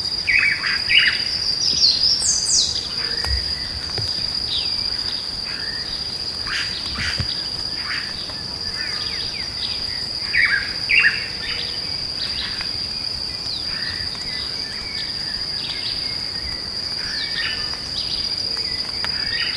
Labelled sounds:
Blue Manakin (Chiroxiphia caudata)
- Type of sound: song